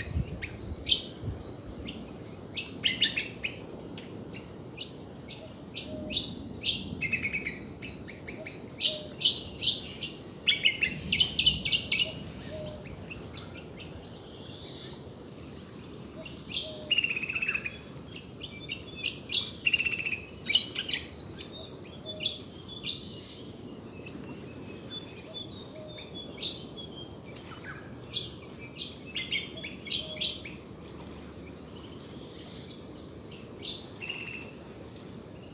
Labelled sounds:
Brown Honeyeater (Lichmera indistincta)
- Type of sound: song